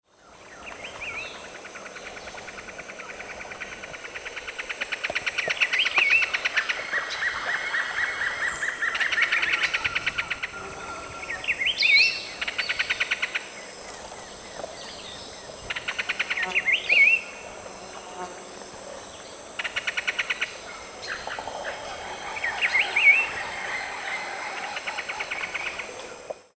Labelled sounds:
Ringed Kingfisher (Megaceryle torquata)
- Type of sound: call
- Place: El Rio Morichal Largo, Venezuela
- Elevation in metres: 100
- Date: 2007-04-29 06:30